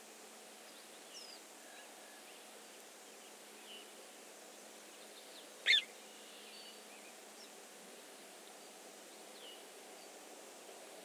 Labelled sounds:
Virginia Rail (Rallus limicola)
- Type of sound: call